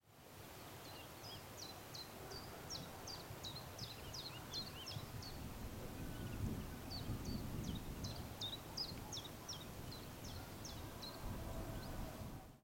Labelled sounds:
Common Chiffchaff (Phylloscopus collybita)
- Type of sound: call
- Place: Alvega e Concavada (near Concavada), Abrantes, Santarém, Portugal
- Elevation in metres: 100
- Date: 2021-02-02 11:30